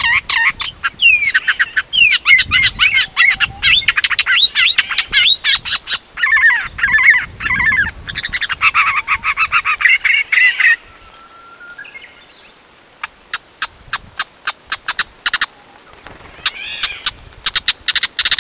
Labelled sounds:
Thick-billed Warbler (Arundinax aedon)
- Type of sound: song